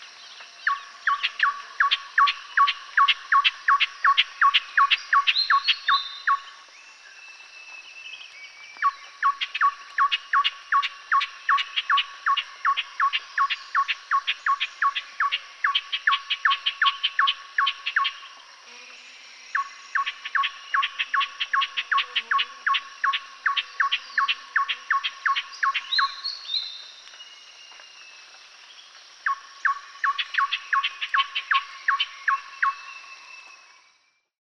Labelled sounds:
Bold-striped Tit-Babbler (Mixornis bornensis)
- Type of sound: song